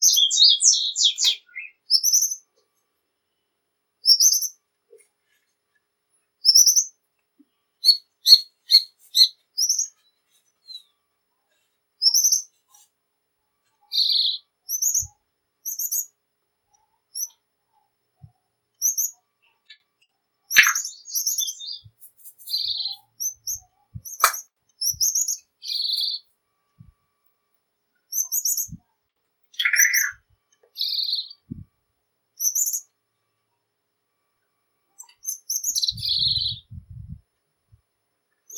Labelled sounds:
Thick-billed Euphonia (Euphonia laniirostris)
- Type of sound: song, hits
- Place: Fusagasugá, Cundinamarca, Barrio Manila, Colombia
- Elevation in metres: 1699
- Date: 2018-11-20 08:58